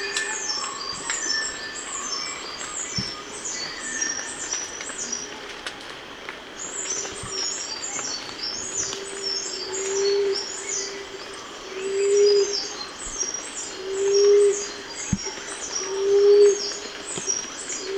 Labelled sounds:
Common Emerald Dove (Chalcophaps indica)
- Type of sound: call